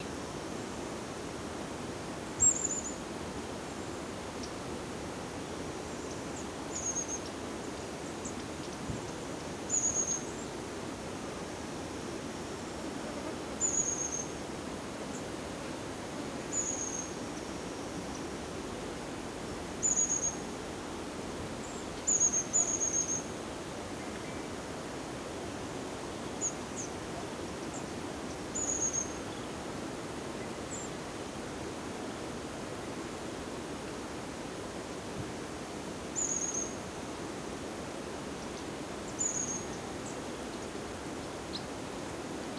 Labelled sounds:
Long-tailed Tit (Aegithalos caudatus)
- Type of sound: call
- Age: adult
- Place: Lagoa da Aldeia Nova, Vila Real de Santo António, Faro, Portugal
- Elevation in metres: 0
- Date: 2020-08-24 09:30